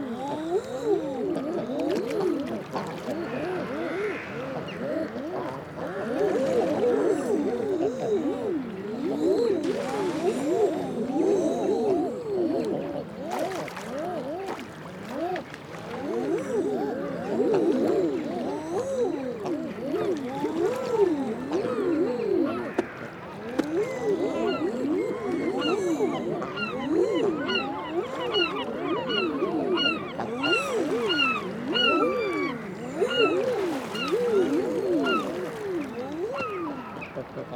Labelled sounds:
Common Eider (Somateria mollissima)
- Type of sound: call